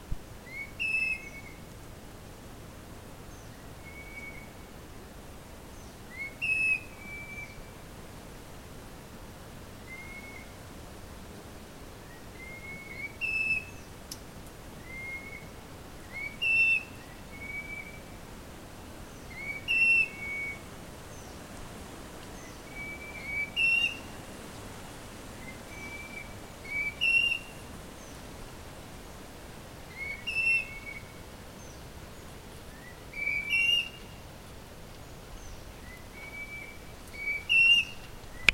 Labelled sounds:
Fan-tailed Cuckoo (Cacomantis flabelliformis)
- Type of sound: call